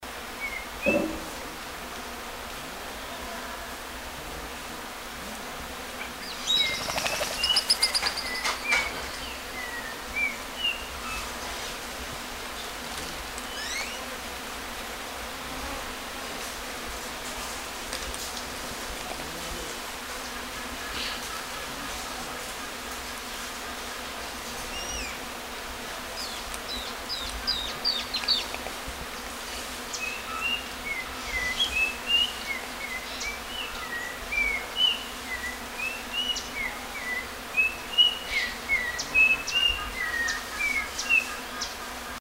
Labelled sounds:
Spot-breasted Oriole (Icterus pectoralis)
- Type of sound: song
- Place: La Ensenada, Costa Rica
- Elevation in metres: 10
- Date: 2014-01-16 09:00